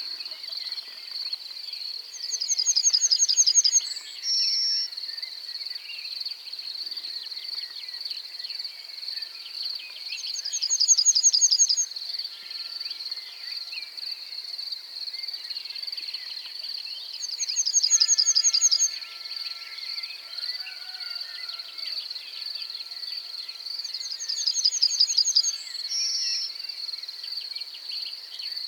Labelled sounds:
Yellowhammer (Emberiza citrinella)
- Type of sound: song